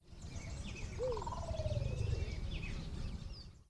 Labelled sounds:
Mourning Collared Dove (Streptopelia decipiens)
- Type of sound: call
- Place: Oldonyo Nyoike, Magadi, Kajiado County, Kenya
- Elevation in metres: 900
- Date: 2019-09-07 12:00